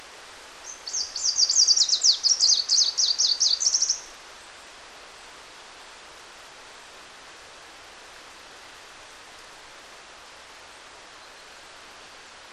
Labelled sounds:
Greenish Warbler (Phylloscopus trochiloides)
- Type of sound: song
- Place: Helsinki, Helsinki, Uusimaa, Finland
- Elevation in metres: 50
- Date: 2014-07-05 16:30